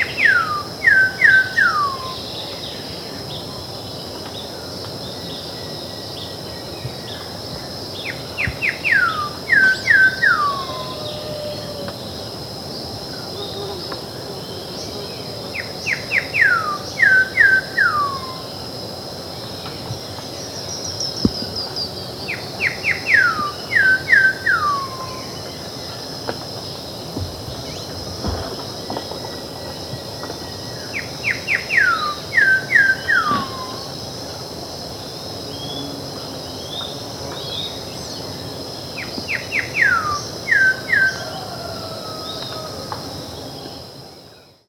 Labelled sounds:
Blue-grey Saltator (Saltator coerulescens)
- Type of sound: song